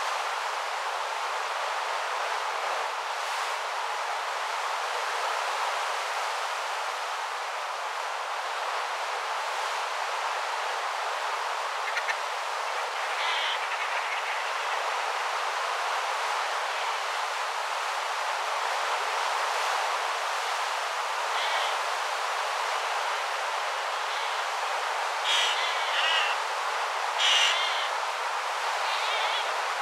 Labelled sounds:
Inca Tern (Larosterna inca)
- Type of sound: call